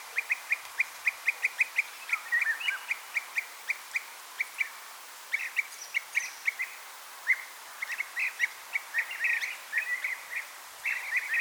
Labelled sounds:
European Bee-eater (Merops apiaster)
- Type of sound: call